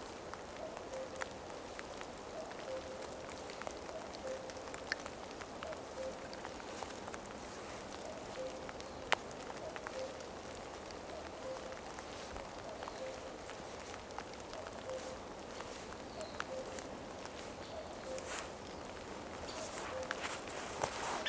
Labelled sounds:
Common Cuckoo (Cuculus canorus)
- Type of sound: song